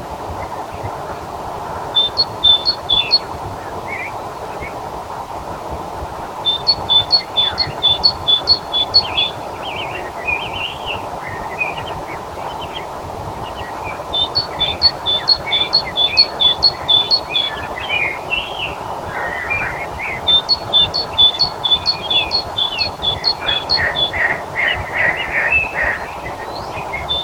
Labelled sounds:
Great Tit (Parus major)
- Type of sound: song